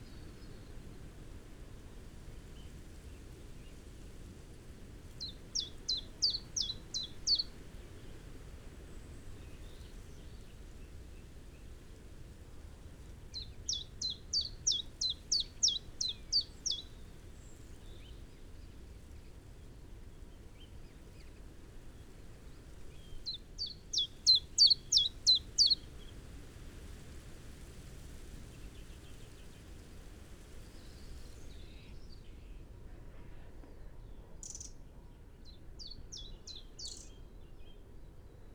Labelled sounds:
Common Chiffchaff (Phylloscopus collybita)
- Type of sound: song